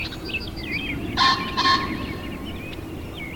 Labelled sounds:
Common Pheasant (Phasianus colchicus)
- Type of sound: call
- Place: Michigan, Monroe County, United States
- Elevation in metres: 185
- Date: 2007-05-07